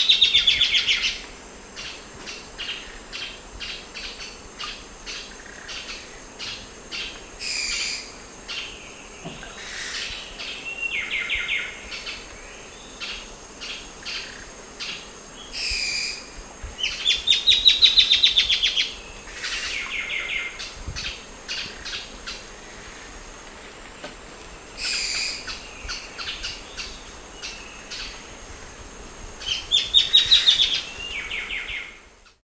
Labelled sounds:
Black-chinned Antbird (Hypocnemoides melanopogon)
- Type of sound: song